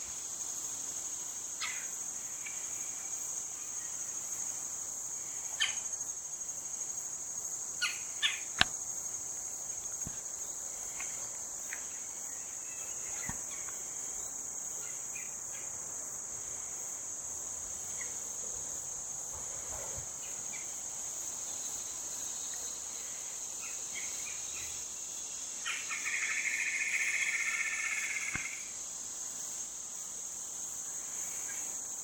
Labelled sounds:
Red-bellied Woodpecker (Melanerpes carolinus)
- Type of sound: call
- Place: Green Township (near Cincinnati), Hamilton County, Ohio, United States
- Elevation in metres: 260
- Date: 2021-09-07 11:00
- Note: Two birds calling, one near and one far. Noise reduction applied once with profile grabbed when both traffic and insects occurred simultaneously